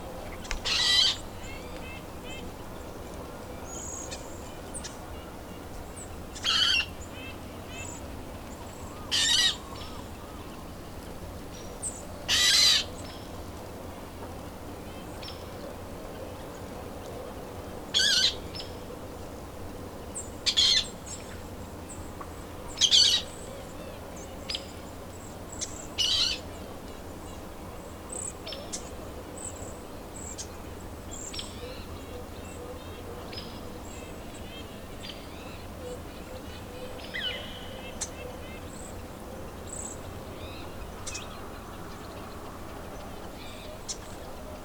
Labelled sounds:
Virginia Rail (Rallus limicola)
- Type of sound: call
- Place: Rocky Point Bird Observatory, Vancouver Island, BC, Canada
- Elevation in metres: 10
- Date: 2012-09-20 08:30